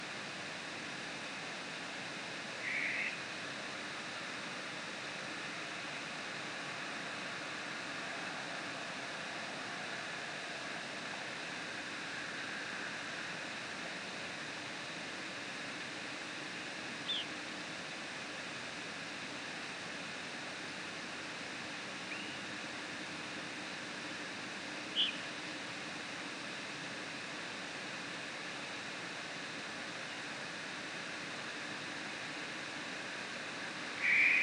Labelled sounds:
American Barn Owl (Tyto furcata)
- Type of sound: call, flight call, nocturnal flight call
- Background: Swainson's Thrush (Catharus ustulatus), Rose-breasted Grosbeak (presumed)
- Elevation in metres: 300
- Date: 2013-09-27 00:30
- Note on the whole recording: VERY RARE - This was a recording made using a roof-top-mounted OldBird/Bill Evans-style flowerpot microphone for listening to and recording night flight calls of nocturnally migrating neotropical migrants. While listening live, my wife (Diane) and I heard three successive calls from a Barn Owl, with each call progressively getting louder as the bird approached and flew over. Barn Owl is an extremely rare migrant through the Finger Lakes region of Upstate, New York, USA. Upon review of the sound files prior to this point and after this point, there is a definite distant call at the end and two or three potential very distant calls before the best three calls are produced (this submitted recording). I chose not to add the more distant sounds, because the recording sequence was not qualitatively improved with the additional sounds and were difficult to hear without using sound analysis software. I used Raven Pro sound analysis software for that purpose. Other species that can be heard in this recording include: Gray-cheeked Thrush, Swainson's Thrush, Rose-breasted Grosbeak (presumed), Gray-cheeked Thrush and Unidentified Warbler Zeep, in that order